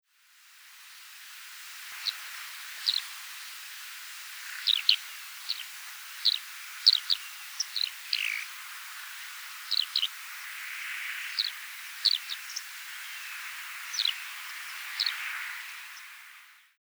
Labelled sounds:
Eurasian Skylark (Alauda arvensis)
- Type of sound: flight call
- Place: Naturpark Stromberg-Heuchelberg, Baden-Württemberg, Germany
- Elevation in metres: 240
- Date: 2014-08-23
- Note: Calls in low flight against strong headwind. Resting vagrant? Farmland, noon